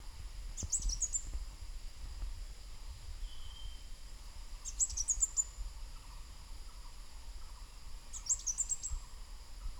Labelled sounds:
Scarlet-backed Flowerpecker (Dicaeum cruentatum)
- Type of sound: call, song
- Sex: male
- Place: Garbhanga Forest (near Guwahati), Kamrup Metropolitan, Assam, India
- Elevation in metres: 90
- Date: 2019-04-22 10:00